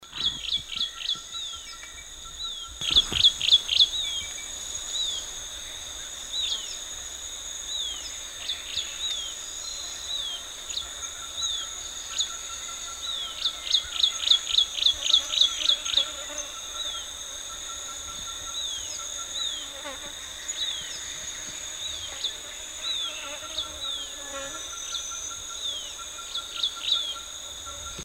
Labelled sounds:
Buff-throated Apalis (Apalis rufogularis)
- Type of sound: song
- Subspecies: rufogularis
- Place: Korup National Park, Cameroon
- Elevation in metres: 100
- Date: 2012-03-29
- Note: Two birds in the high canopy moving about excitedly, lucked out with a hole in the understory where I could point the mic straight up at the two birds